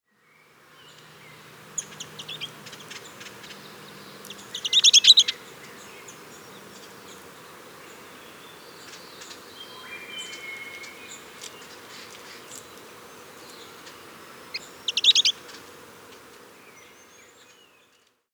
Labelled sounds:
Strong-billed Honeyeater (Melithreptus validirostris)
- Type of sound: song
- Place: Latrobe, Latrobe Council, Tasmania, Australia
- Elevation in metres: 10
- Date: 2019-10-03 09:00
- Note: Also sounds of it ripping eucalypt bark